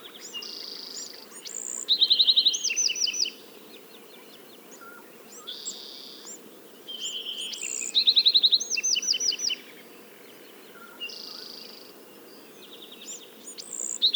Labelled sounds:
Bewick's Wren (Thryomanes bewickii)
- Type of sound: song